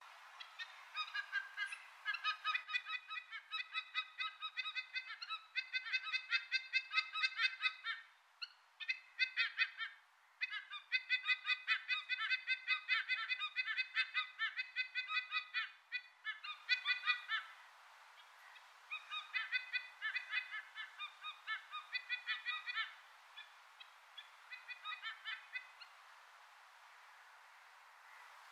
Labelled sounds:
White-bellied Sea Eagle (Haliaeetus leucogaster)
- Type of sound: flight call
- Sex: female, male
- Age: adult
- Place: Odxel, Goa, India
- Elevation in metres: 20
- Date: 2019-10-22 13:00
- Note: Pair circling overhead. Oct-Jan is the breeding season and this could be part of the communication and courtship routine. Spectrographic analysis shows at least 2 distinct phrases probably representing male-female calls